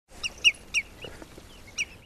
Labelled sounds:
Marsh Sandpiper (Tringa stagnatilis)
- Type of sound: call
- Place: Haapajärvi, Lappeenranta, South Karelia, Finland
- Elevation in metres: 50
- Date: 2014-05-15